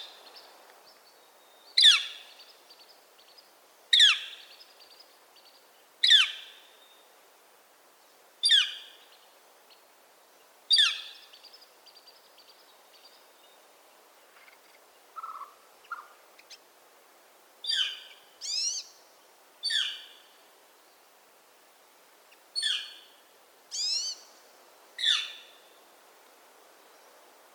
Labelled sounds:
Northern Flicker (Colaptes auratus)
- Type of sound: call